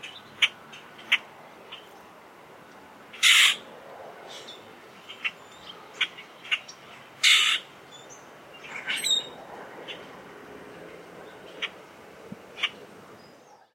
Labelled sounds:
Common Grackle (Quiscalus quiscula)